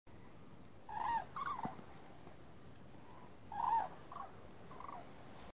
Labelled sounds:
Common Crane (Grus grus)
- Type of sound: flight call
- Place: Central District (near Taremazd), Arak County, Markazi Province, Iran
- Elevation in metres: 1700
- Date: 2021-02-26 09:30